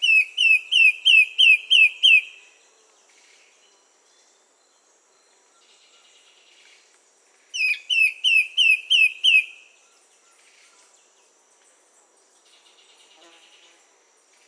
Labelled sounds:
Sooty Antbird (Percnostola fortis)
- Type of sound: song